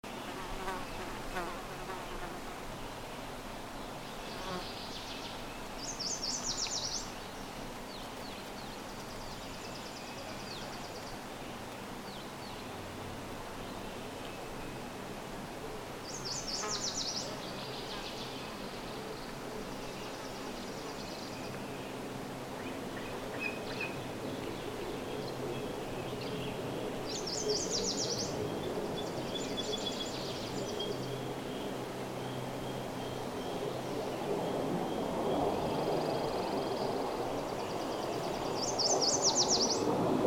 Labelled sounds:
American Yellow Warbler (Setophaga aestiva)
- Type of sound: song
- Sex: male
- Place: Bigelow Hollow State Park, Breakneck Pond area, Union, CT, United States
- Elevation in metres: 200
- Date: 2017-05-27 13:30
- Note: 2m away in shrubs bordering lake. At 22 seconds a young Bald Eagle calls from its nest on an island in the middle of the lake